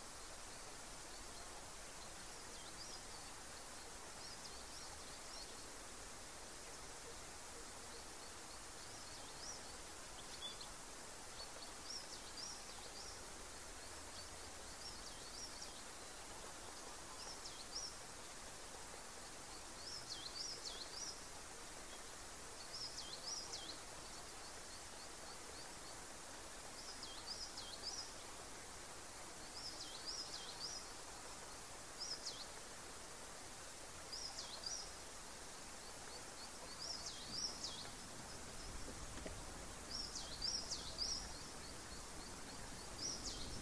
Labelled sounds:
Coal Tit (Periparus ater)